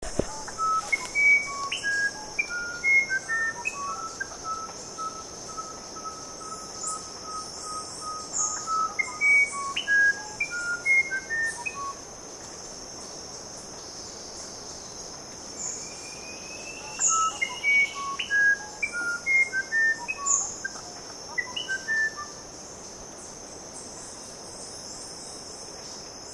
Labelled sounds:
Musician Wren (Cyphorhinus arada)
- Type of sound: song
- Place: Nuevo Mundo, Resguardo Indígena Jardín de la Sierra, Orito, Putumayo, Colombia
- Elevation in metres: 900
- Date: 2016-07-22 10:30
- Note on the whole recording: Bird responding to playback, low (less than 1 m) in understory of foothill forest